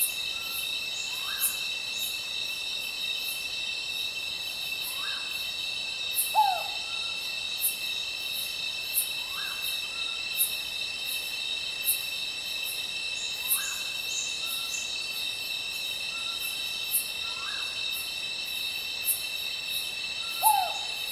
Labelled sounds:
Sunda Scops Owl (Otus lempiji)
- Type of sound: song